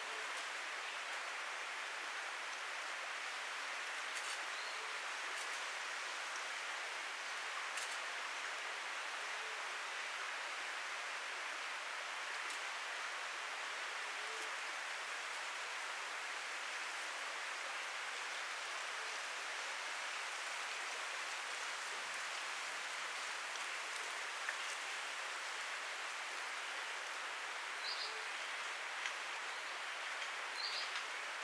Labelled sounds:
Giant Cowbird (Molothrus oryzivorus)
- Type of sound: call